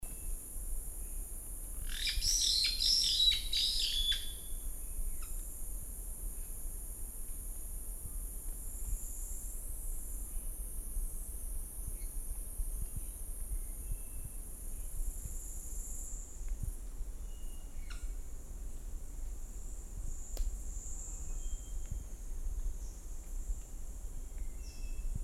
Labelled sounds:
Black-headed Parrot (Pionites melanocephalus)
- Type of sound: call
- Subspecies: pallidus
- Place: Nuevo Mundo, Resguardo Indígena Jardín de la Sierra, Orito, Putumayo, Colombia
- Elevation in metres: 1100
- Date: 2016-05-23 16:30
- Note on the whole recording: 4 individuals inside forest